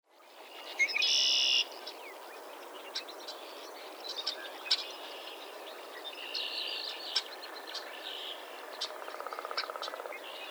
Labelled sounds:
Red-winged Blackbird (Agelaius phoeniceus)
- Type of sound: alarm call, call, song
- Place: Réserve nationale de faune du cap Tourmente, La Côte-de-Beaupré, Québec, Canada
- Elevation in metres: 0
- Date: 2015-05-17 08:18